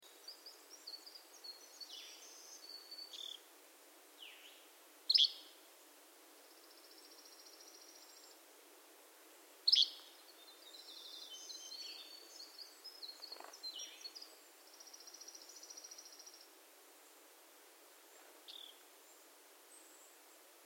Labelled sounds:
Yellow-bellied Flycatcher (Empidonax flaviventris)
- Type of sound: song
- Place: Southwest Harbor, ME, United States
- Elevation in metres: 50
- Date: 2010-07-13
- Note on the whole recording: with trills